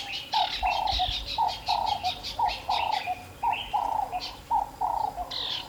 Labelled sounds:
Ring-necked Dove (Streptopelia capicola)
- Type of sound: song
- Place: KIA Lodge, Kilimanjaro, Tanzania
- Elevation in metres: 900
- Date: 2017-02-05 06:30